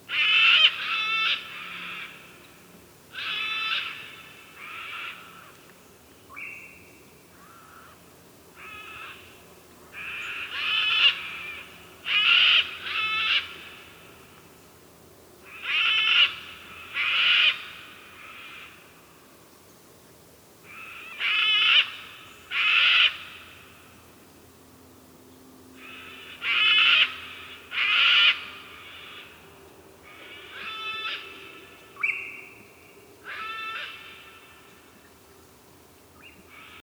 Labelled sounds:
Sulphur-crested Cockatoo (Cacatua galerita)
- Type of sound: call